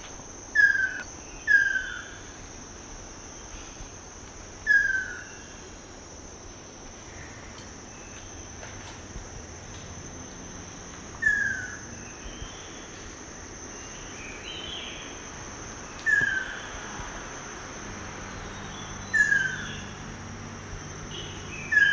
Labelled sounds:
Ruddy Kingfisher (Halcyon coromanda)
- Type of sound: song
- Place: Pangnga National Mangrove Forest, Thailand
- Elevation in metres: 10
- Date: 2020-03-23 07:00